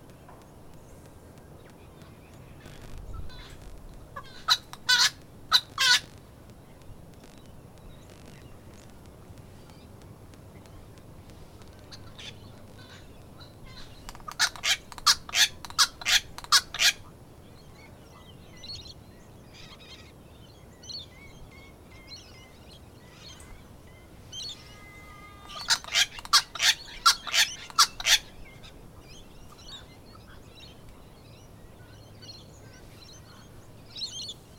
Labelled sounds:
Little Wattlebird (Anthochaera chrysoptera)
- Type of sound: call